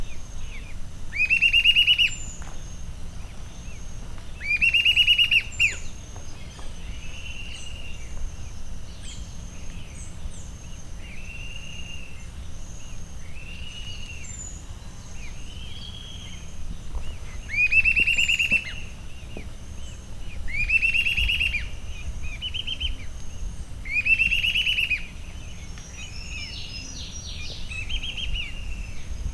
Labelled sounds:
Sibilant Sirystes (Sirystes sibilator)
- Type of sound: song
- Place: Brasília, Distrito Federal, Brazil
- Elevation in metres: 950
- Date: 2016-12-04 07:47